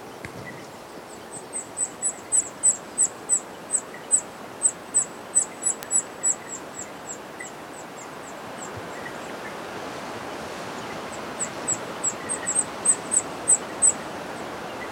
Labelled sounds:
Masked Mountain Tanager (Tephrophilus wetmorei)
- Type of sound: song?